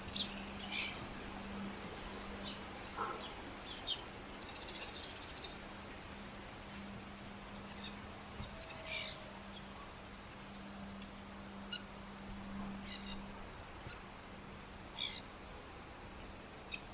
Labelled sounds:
Spotless Starling (Sturnus unicolor)
- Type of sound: evening song
- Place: Praia Dona Ana (near Lagos), Faro, Portugal
- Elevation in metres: 0
- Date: 0223-08-24 19:14